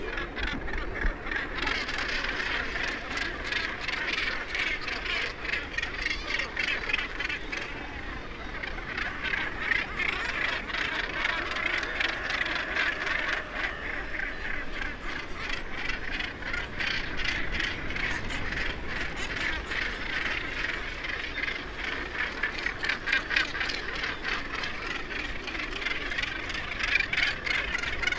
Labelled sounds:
Northern Gannet (Morus bassanus)
- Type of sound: call, flight call
- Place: Bempton, East Riding of Yorkshire, England, United Kingdom
- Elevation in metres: 50
- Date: 2016-04-10 07:24
- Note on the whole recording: Gannet calls soundscape ... RSPB Bempton Cliffs ... Staple Newk viewing platform ... not filtered ... parabolic ... background noise